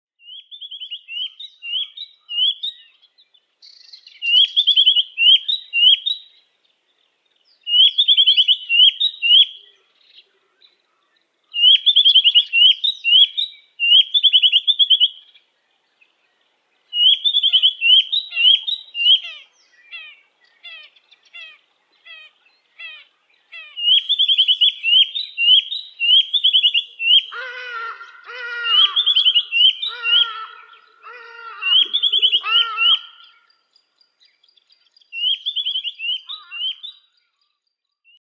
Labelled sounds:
White-browed Scrub Robin (Cercotrichas leucophrys)
- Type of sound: song
- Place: City of Matlosana (near Klerksdorp), Southern DC, North West, South Africa
- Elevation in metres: 1400
- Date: 2021-10-31 05:30